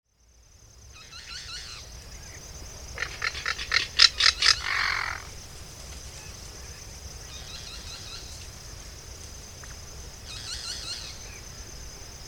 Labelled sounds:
Crested Caracara (Caracara plancus)
- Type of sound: call, song
- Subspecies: plancus
- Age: adult
- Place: Queimados, Rio de Janeiro, Brazil
- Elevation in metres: 60
- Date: 2020-08-27 09:18
- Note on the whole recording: Vocalizações espontâneas. Grupo de alguns indivíduos alimentando-se de formigas saúvas no solo